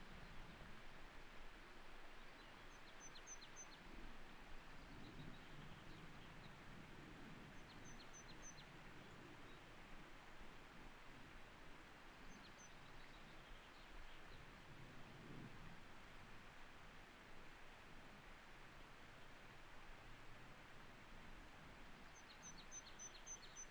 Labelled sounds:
Marsh Tit (Poecile palustris)